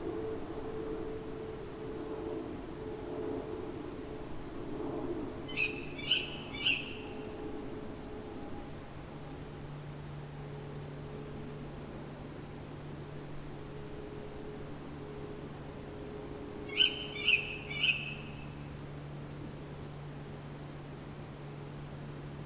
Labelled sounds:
Tawny Owl (Strix aluco)